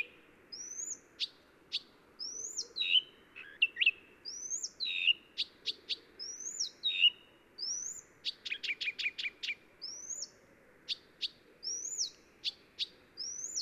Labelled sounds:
Blyth's Reed Warbler (Acrocephalus dumetorum)
- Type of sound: song